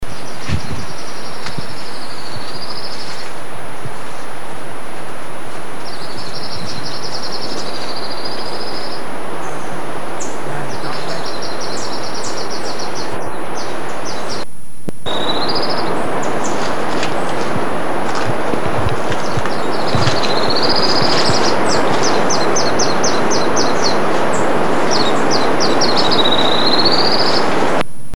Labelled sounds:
Foothill Elaenia (Myiopagis olallai)
- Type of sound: song
- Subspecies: olallai
- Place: Zamora-Chinchipe: Río Bombuscaro, Ecuador
- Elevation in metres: 1000
- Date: 1992-08-31